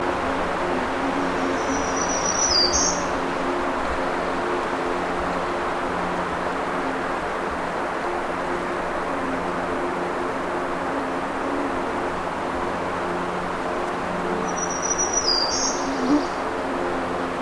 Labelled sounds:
Black-throated Green Warbler (Setophaga virens)
- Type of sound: song
- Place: Katahdin Woods & Waters National Monument, Sandbank Camp area, Penobscot County, Maine, United States
- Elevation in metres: 220
- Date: 2017-06-14 09:49
- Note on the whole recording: Recorded in spruces about 200 m west of Sandbank Camp. Equipment: Sony PCM-M10 recorder and a Sennheiser ME67 microphone. Edits: trimmed and normalized to -3 dB